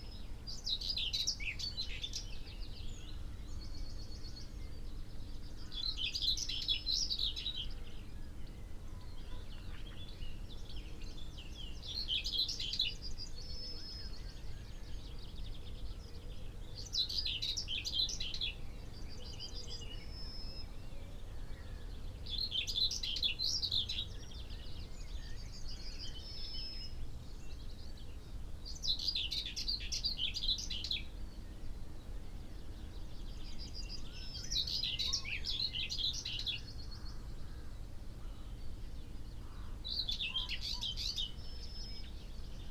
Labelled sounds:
Common Whitethroat (Curruca communis)
- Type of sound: song